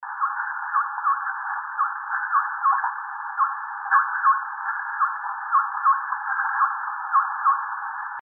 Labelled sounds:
Oriental Scops Owl (Otus sunia)
- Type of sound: song
- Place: Nanling NNR, Shaoguan, Guangdong, China
- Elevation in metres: 950
- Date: 2020-06-06 20:00